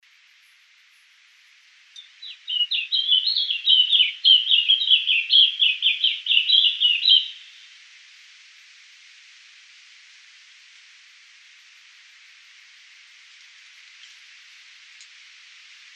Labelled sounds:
Taita White-eye (Zosterops silvanus)
- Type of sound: song
- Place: Taita Hills, Chawia Forest, Kenya
- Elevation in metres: 1600
- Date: 2012-01-10